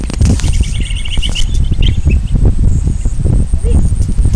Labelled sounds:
Blue-tailed Bee-eater (Merops philippinus)
- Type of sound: call, flight call
- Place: Andamkulam (near Trincomalee), Trincomalee, Eastern Province, Sri Lanka
- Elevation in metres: 10
- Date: 2021-10-19 06:45